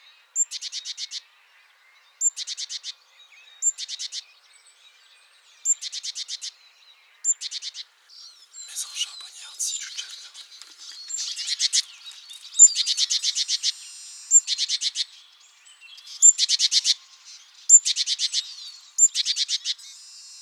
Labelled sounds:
Great Tit (Parus major)